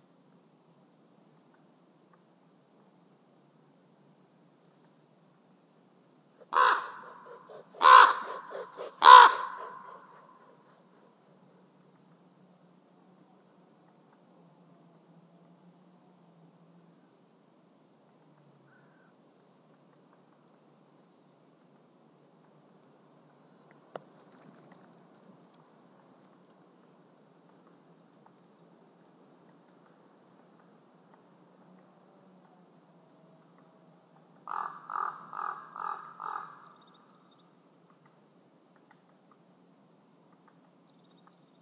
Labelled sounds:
Northern Raven (Corvus corax)
- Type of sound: call